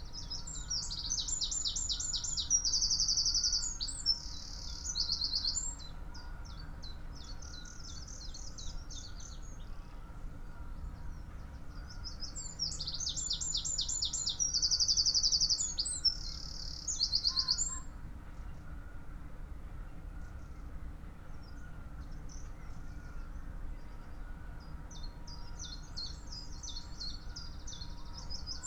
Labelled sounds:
Eurasian Wren (Troglodytes troglodytes)
- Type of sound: song